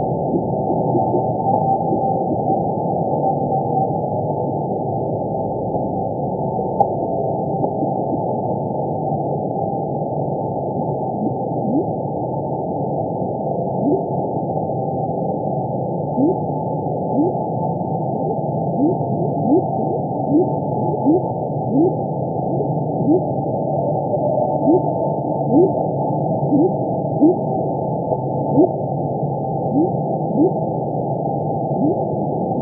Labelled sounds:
Salvadori's Pheasant (Lophura inornata)
- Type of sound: call